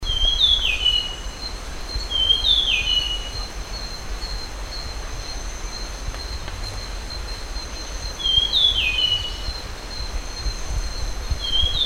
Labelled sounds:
White-breasted Wood Wren (Henicorhina leucosticta)
- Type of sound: call
- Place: Puentes Colgantes, Arenal, San Carlos, Alajuela, Costa Rica
- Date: 2009-09-09 6:50